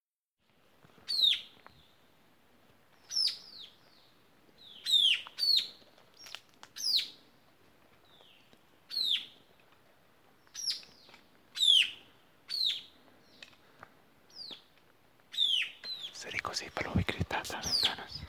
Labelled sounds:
White-capped Tanager (Sericossypha albocristata)
- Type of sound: call
- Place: Ventanas Jardín Antioquia, Colombia
- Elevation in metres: 2900
- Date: 2018-06-18 15:30